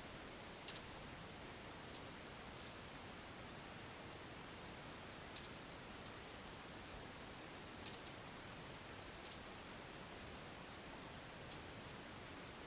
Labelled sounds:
Long-tailed Tit (Aegithalos caudatus)
- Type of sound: call